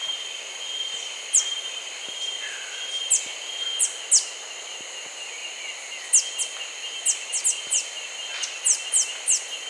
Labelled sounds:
Yellow-backed Tanager (Hemithraupis flavicollis)
- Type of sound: call
- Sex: male
- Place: Rio Claro, Doradal, Antioquia, Colombia
- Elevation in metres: 400
- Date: 2018-07-15 10:30